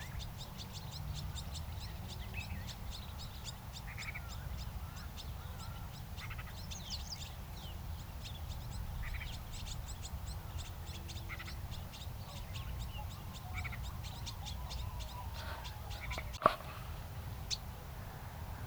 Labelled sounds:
Red-billed Firefinch (Lagonosticta senegala)
- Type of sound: call